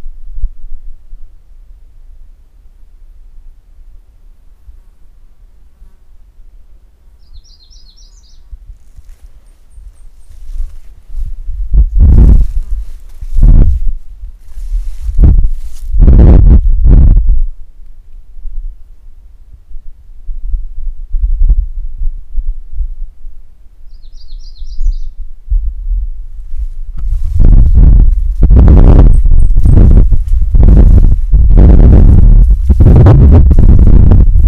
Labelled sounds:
Magnolia Warbler (Setophaga magnolia)
- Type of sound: song